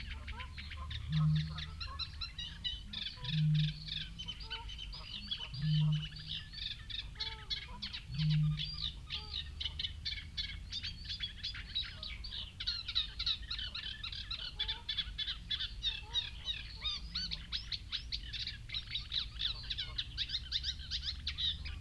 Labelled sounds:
Eurasian Bittern (Botaurus stellaris)
- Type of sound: song